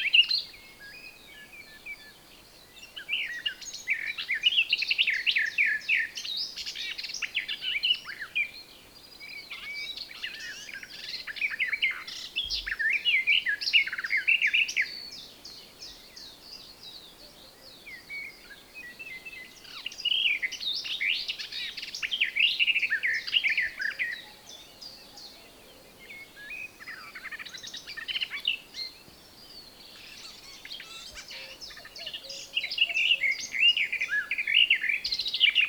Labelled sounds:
Garden Warbler (Sylvia borin)
- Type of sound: song